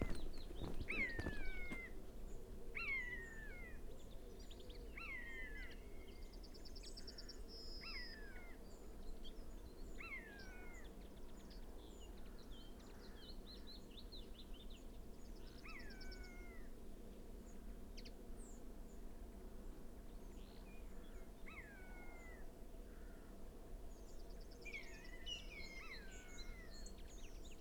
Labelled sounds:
Common Buzzard (Buteo buteo)
- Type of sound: call, flight call
- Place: Ryedale District (near West Lutton), North Yorkshire, England, United Kingdom
- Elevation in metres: 100
- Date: 2020-08-04 07:00